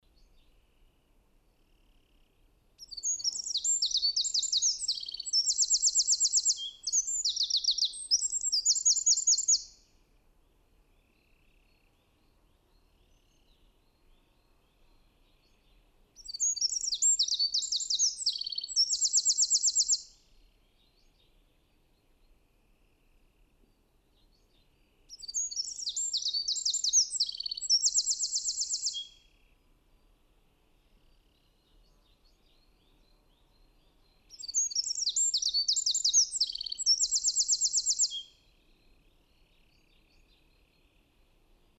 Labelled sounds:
Eurasian Wren (Troglodytes troglodytes)
- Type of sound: Song
- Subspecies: cypriotes
- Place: Cedar Valley, Tripolos Nature Reserve 32 41'E 35 00'N, Cyprus
- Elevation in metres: 1137
- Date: 2006-05-19 06:20
- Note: Has low frequency trill